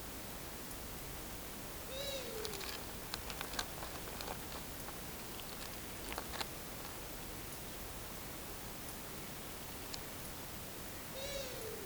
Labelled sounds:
Long-eared Owl (Asio otus)
- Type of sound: song